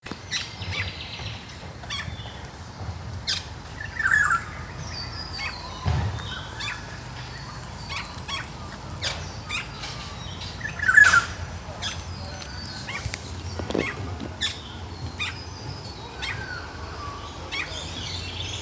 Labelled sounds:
Olive-backed Oriole (Oriolus sagittatus)
- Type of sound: call, song
- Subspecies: sagittatus
- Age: adult
- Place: Aspley, Brisbane City, Queensland, Australia
- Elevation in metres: 30
- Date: 2020-06-15 10:03